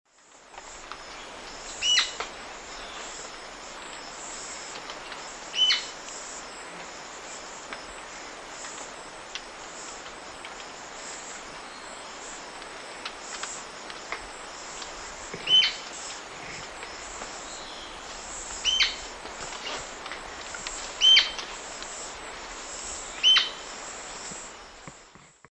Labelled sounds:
Amazonian Royal Flycatcher (Onychorhynchus coronatus)
- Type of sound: call
- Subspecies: castelnaui
- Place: Sucumbíos: 'Sacha Lodge', n bank Río Napo, Ecuador
- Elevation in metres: 220